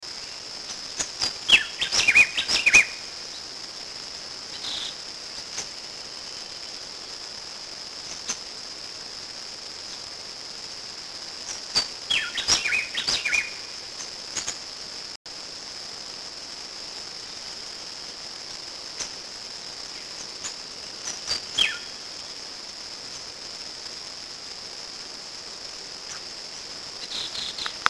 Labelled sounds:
Buff-breasted Wren (Cantorchilus leucotis)
- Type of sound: song
- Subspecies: venezuelanus
- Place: Orinoquia Lodge, Orinoco River Edo. Amazonas, Venezuela
- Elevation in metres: 150
- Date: 2012-07-19
- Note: bird singing close to the Orinoco River only 5 meters away from me